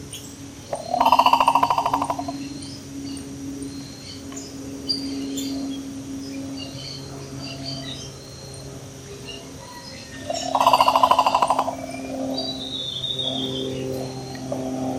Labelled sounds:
Green Ibis (Mesembrinibis cayennensis)
- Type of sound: song
- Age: adult
- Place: Reserva do Setor Sítio de Recreio Caraíbas-Goiânia, Goiás, Brazil
- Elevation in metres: 750
- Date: 2022-04-01 7:46